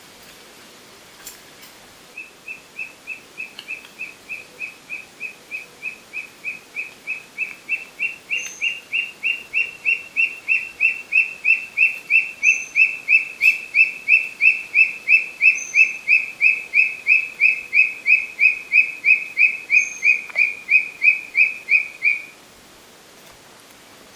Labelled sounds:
Rusty-breasted Nunlet (Nonnula rubecula)
- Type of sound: song
- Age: adult
- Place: Taquaral de Goiás, Taquaral de Goiás, Goiás, Brazil
- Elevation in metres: 750
- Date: 2022-03-03 10:21